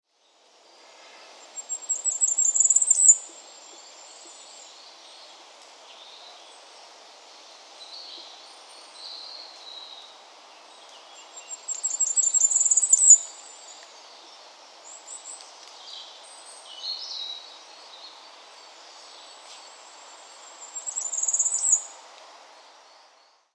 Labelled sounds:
Common Firecrest (Regulus ignicapilla)
- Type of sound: song
- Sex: male
- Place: Sisalde, Ames, A Coruña, Galicia, Spain
- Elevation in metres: 30
- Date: 2022-04-24 12:00